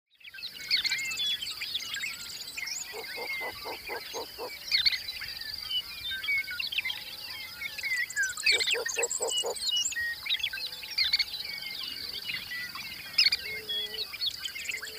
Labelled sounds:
Short-eared Owl (Asio flammeus)
- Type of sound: call, flight call
- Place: Grand River NG (near Lodgepole), Perkins County, South Dakota, United States
- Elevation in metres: 800
- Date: 2015-05-26 08:19
- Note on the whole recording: first two calls in flight, it landed on fence and called at 49 seconds, all calls after that were in flight as it flew away grasslands